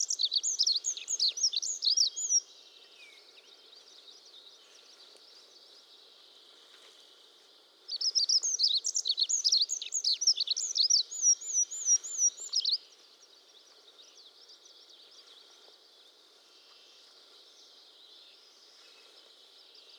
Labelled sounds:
Olive-backed Pipit (Anthus hodgsoni)
- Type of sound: song